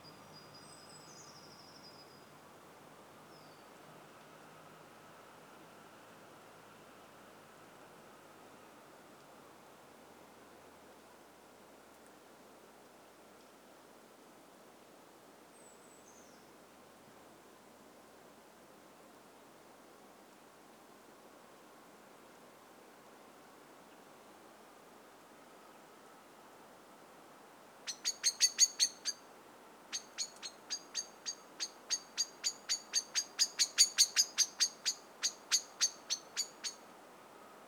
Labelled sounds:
Common Blackbird (Turdus merula)